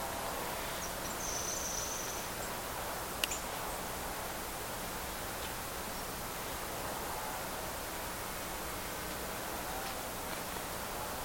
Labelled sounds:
White-sided Flowerpiercer (Diglossa albilatera)
- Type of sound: song
- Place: Sonsón, Antioquia, Vereda San Francisco, Cerro de las Palomas, Páramo de Sonsón, Colombia
- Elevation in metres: 3000
- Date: 2010-01-05 08:20
- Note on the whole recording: Ref OHM66B 1653. Un individuo cantando en rastrojo alto, no observado. 20m del micrófono. 00:23 Phyllomyias nigrocapillus